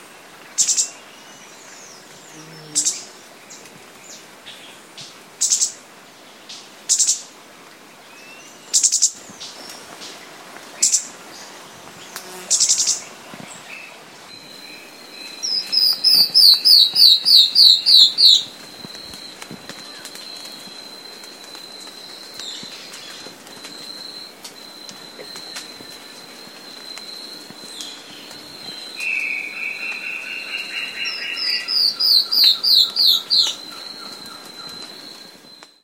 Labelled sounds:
Star-throated Antwren (Rhopias gularis)
- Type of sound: call, song
- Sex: male
- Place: Hotel Donati, Itatiaia NP, Rio de Janeiro state, Brazil
- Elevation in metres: 950
- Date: 2014-01-11 07:00